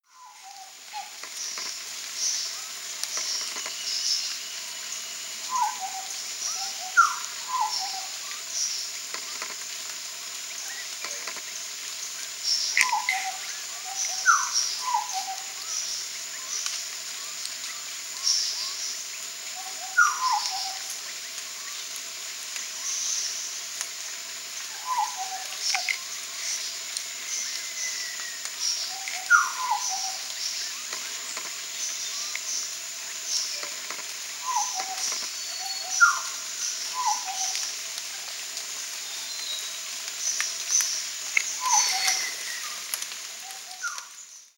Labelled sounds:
Large Scimitar Babbler (Erythrogenys hypoleucos)
- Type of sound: song
- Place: Raub District (near Fraser's Hill), Pahang, Malaysia
- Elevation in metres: 1300
- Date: 2019-03-31 18:27